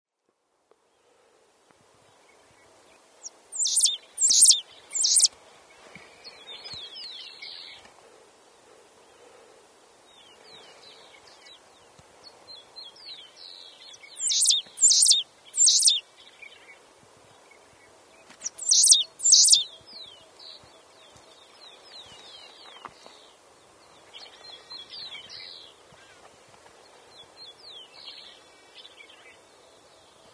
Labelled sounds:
Band-tailed Sierra Finch (Porphyrospiza alaudina)
- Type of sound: song
- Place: Below Farellones-Curve 30, Chile
- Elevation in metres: 2000
- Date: 2007-11-01 6:00